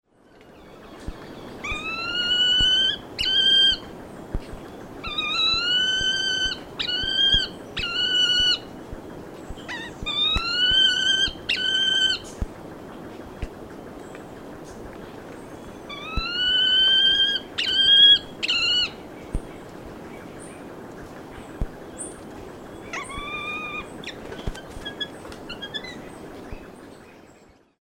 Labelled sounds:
Greater Scythebill (Drymotoxeres pucheranii)
- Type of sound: call
- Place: Napo: upper Cordillera de los Huacamayos, Ecuador
- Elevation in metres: 2250